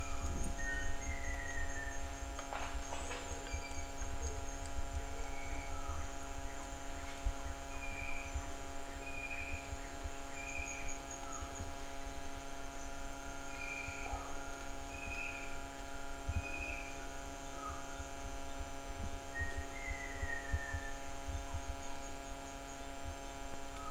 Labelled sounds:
'Maranhao-Piaui' Pygmy Tyrant (Myiornis sp)
- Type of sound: call, song
- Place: Reserva Biologica do Gurupi, Brazil
- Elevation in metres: 190
- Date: 2017-12-08 07:30